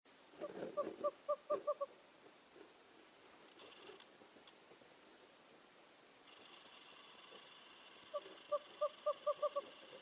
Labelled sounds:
Western Screech Owl (Megascops kennicottii)
- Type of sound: song
- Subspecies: cardonensis
- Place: Arroyo Huatamote, near Percebu, Baja California, Mexico
- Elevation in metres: 100
- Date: 2008-05-08 04:30
- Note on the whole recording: not sure if the screech at 1:44 is young Great Horned, which was there, or a screech-owl, or ?; for subspecies, Grinnell used cineraceus (see his comments p. 116), but cardonensis is used by IOC and I haven't looked at Marshall in eons